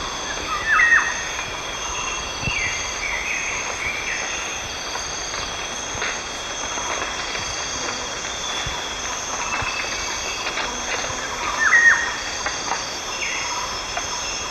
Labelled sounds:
Dark-throated Oriole (Oriolus xanthonotus)
- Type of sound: song
- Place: Ulu Temburong, Temburong, Brunei
- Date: 2021-06-03 10:18